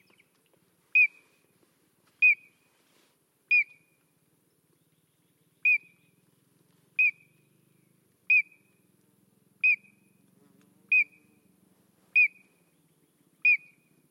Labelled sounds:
Collared Crescentchest (Melanopareia torquata)
- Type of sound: call